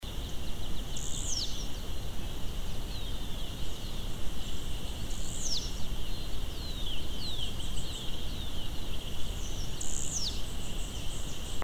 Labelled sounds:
Blue-black Grassquit (Volatinia jacarina)
- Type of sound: Song
- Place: Estacion La Pradera (parte alta), Municipio Don Matias, Antioquia, Colombia
- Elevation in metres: 1550
- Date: 2000-06-19 10:00